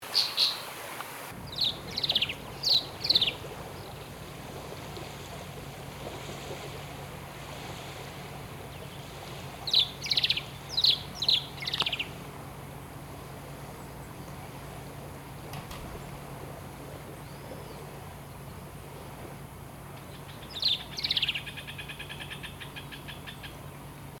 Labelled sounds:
Brown-chested Martin (Progne tapera)
- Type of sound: song
- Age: adult
- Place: Hotel Pantanal Mato Grosso, Poconé, Mato Grosso, Brazil
- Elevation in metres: 110
- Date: 2023-09-18 11:30
- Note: On edge of pastureland about 5m away